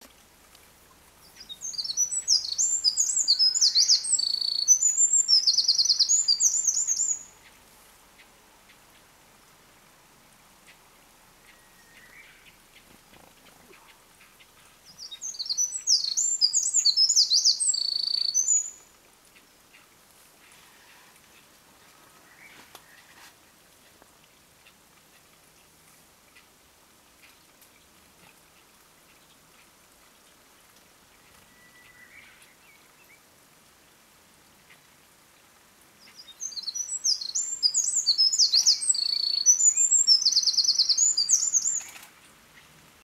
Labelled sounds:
Winter Wren (Troglodytes hiemalis)
- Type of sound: song
- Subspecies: fumigatus
- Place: Taroubou, Gotenba(Fujiyama), Japan
- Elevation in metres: 1300
- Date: 2014-08-02 08:00